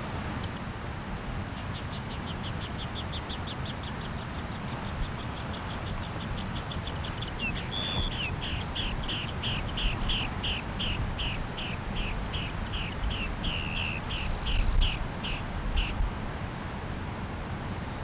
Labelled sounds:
Grass Wren (Cistothorus platensis)
- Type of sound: song